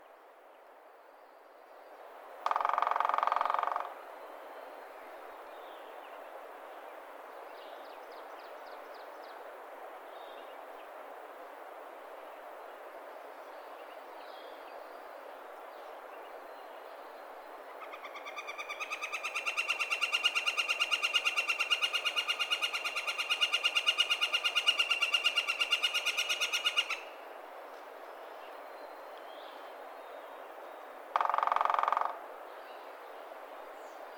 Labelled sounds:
Northern Flicker (Colaptes auratus)
- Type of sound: call, drumming
- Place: Baie Sainte Marguerite, Saguenay, Quebec, Canada
- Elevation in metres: 30
- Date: 2007-05-24 06:03